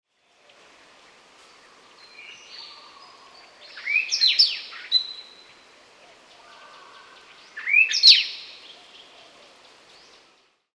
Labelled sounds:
Rufous Limestone Babbler (Gypsophila calcicola)
- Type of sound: song
- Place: Wat Phra Phutthabat Noi, Saraburi, Thailand
- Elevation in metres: 70
- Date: 2016-02-10 07:00